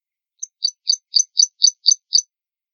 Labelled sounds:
Black-chested Prinia (Prinia flavicans)
- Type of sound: call
- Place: Klerksdorp, Southern DC, North West, South Africa
- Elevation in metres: 1300
- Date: 2018-11-02 17:30